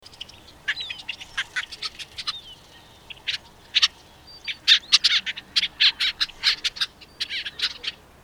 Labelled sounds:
Tricolored Blackbird (Agelaius tricolor)
- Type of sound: call
- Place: Algoma Road, Klamath Falls, Klamath Co., Oregon, United States
- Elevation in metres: 1300
- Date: 2013-07-18 10:00
- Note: natural vocalizations; calls from a small (~6 birds) flock of this species. The three lower pitched calls at the beginning are definite from an adult male bird (which flushed off a fence as I approached it), but I'm not sure about the rest of the calls in the cut. I suspect most of them are from female birds